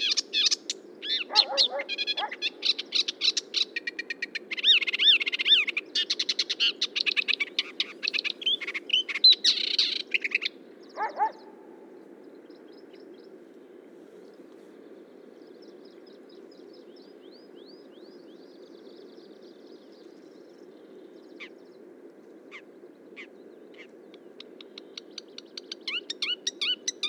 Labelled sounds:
Thick-billed Warbler (Arundinax aedon)
- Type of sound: song